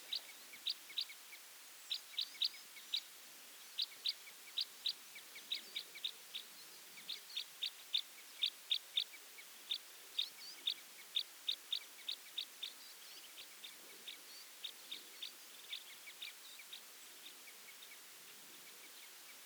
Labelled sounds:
Red Crossbill (Loxia curvirostra)
- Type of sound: flight call
- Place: Bellefontaine, Jura, Bourgogne-Franche-Comté, France
- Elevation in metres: 1200
- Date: 2021-01-01 08:00